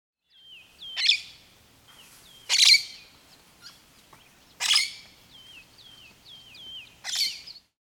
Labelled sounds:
Red-winged Parrot (Aprosmictus erythropterus)
- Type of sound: flight call
- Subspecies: erythropterus
- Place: Longreach, Queensland, Australia
- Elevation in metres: 190
- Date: 2013-04-02 16:30